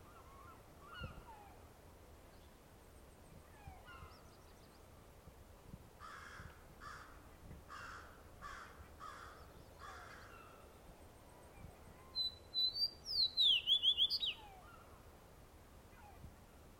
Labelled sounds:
Red Fox Sparrow (Passerella iliaca)
- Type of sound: song